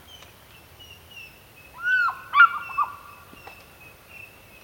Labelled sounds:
African Fish Eagle (Haliaeetus vocifer)
- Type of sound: call
- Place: Lake Naivasha, Kenya
- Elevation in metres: 1880
- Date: 2023-04-16 12:30